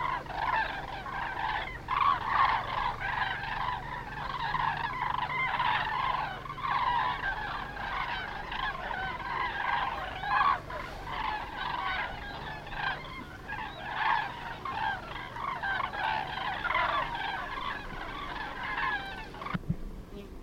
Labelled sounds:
Common Crane (Grus grus)
- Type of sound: flight call